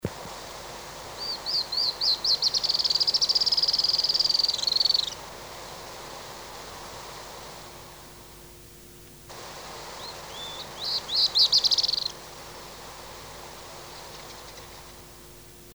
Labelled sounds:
Line-fronted Canastero (Asthenes urubambensis)
- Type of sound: song
- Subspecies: urubambensis
- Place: Abra Malaga (Polylepis woodland), Peru
- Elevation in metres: 4250
- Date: 1983-07-17